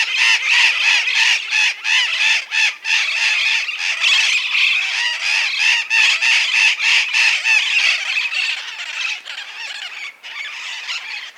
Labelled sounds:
Slender-billed Parakeet (Enicognathus leptorhynchus)